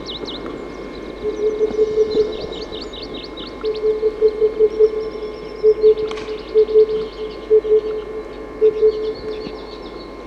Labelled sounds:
Oriental Cuckoo (Cuculus optatus)
- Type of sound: song
- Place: Road to Teplie Ozera, Irkutsk Oblast, Russian Federation
- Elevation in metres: 480
- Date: 2019-06-21 05:00